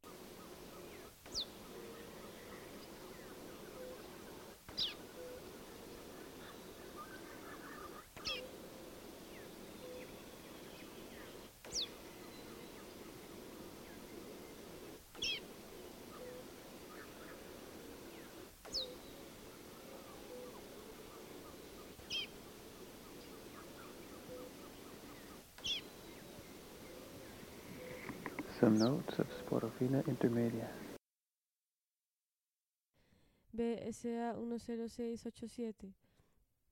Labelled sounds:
Grey Seedeater (Sporophila intermedia)
- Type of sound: call
- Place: Arauca, Arauca, Caño Limón, Colombia
- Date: 1991-01-28